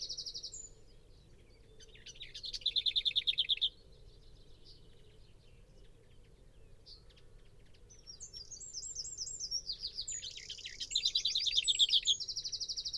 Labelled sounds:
Lesser Whitethroat (Curruca curruca)
- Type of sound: song